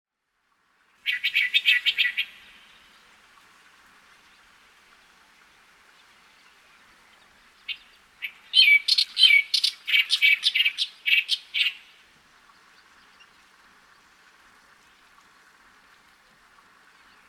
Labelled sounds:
Clamorous Reed Warbler (Acrocephalus stentoreus)
- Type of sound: call, song
- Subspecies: amyae
- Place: Erhaiyue Wetland Park, Dali, Yunnan, China
- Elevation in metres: 2000
- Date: 2021-07-19 11:33